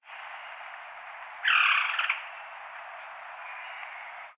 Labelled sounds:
Collared Trogon (Trogon collaris)
- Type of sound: call
- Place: Cocha Camungo, Madre de Dios, Peru
- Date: 2009-07-25 12:00
- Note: ID certainty 100%. (Archiv. tape 544 side A track 127 seq. A)